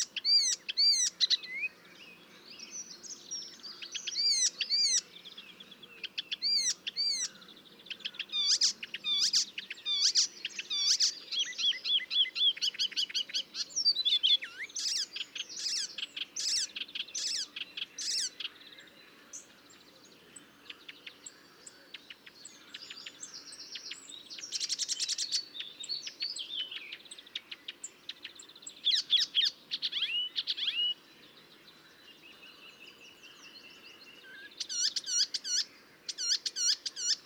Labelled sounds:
Icterine Warbler (Hippolais icterina)
- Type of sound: song